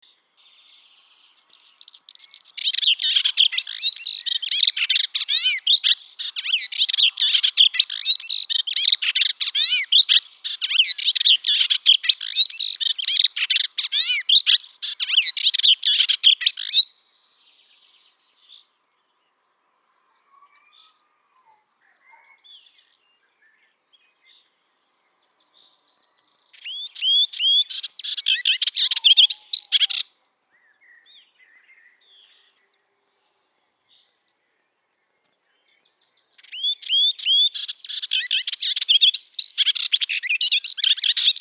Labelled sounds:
Melodious Warbler (Hippolais polyglotta)
- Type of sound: song
- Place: Tienne Breumont, Nismes, Namur, Belgium
- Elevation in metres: 190
- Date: 2018-05-20